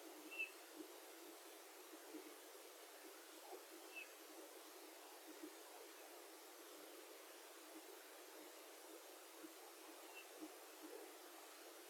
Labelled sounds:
Eurasian Bullfinch (Pyrrhula pyrrhula)
- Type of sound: call